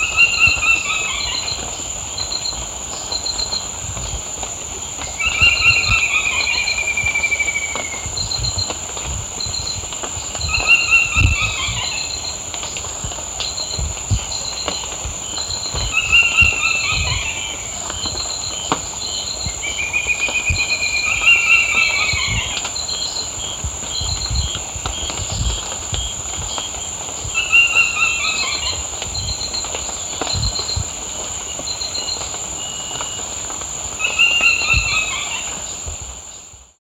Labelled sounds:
Buff-throated Foliage-gleaner (Automolus ochrolaemus)
- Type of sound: song